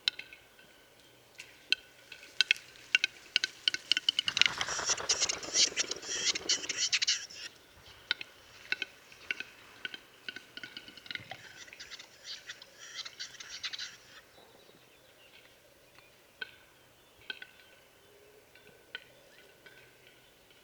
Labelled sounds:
Western Capercaillie (Tetrao urogallus)
- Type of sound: song